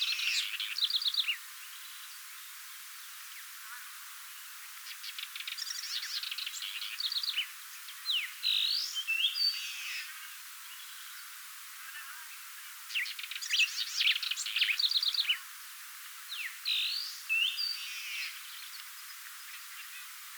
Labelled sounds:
House Wren (Troglodytes aedon)
- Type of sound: song